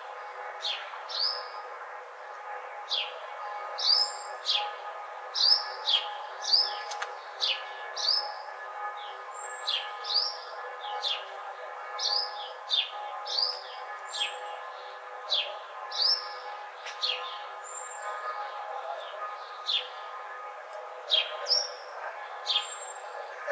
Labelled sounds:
House Sparrow (Passer domesticus)